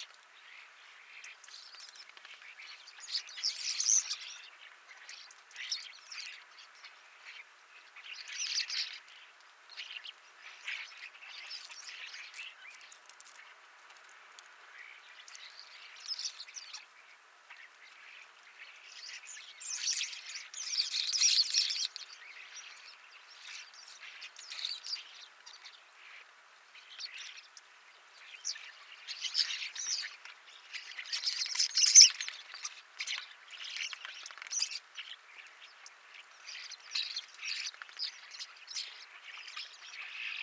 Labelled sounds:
Common Starling (Sturnus vulgaris)